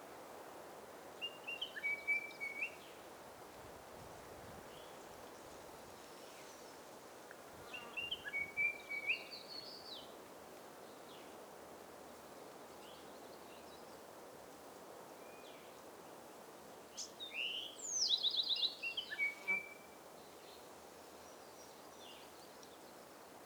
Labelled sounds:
Scott's Oriole (Icterus parisorum)
- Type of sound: song